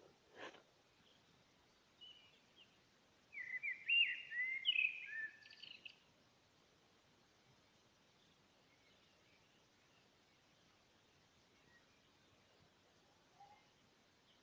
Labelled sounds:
Common Blackbird (Turdus merula)
- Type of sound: song